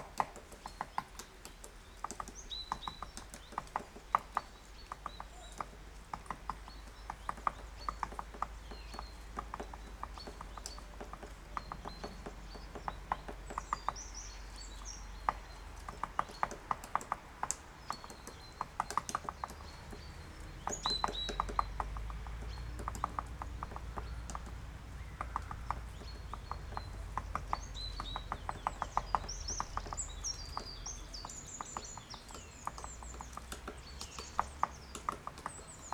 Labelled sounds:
Great Spotted Woodpecker (Dendrocopos major)
- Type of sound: call